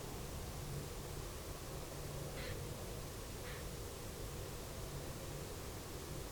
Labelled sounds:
Jack Snipe (Lymnocryptes minimus)
- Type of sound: flight call, nocturnal flight call
- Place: Tjele, Viborg Municipality, Central Denmark Region, Denmark
- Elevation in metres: 10
- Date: 2022-11-30 00:00